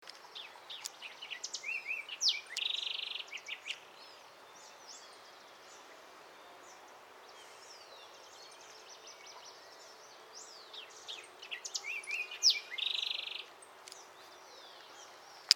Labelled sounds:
House Wren (Troglodytes aedon)
- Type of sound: song
- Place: Cundinamarca, Bogotá D.C., Parque La Florida, Colombia
- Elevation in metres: 2600
- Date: 2016-05-04 07:35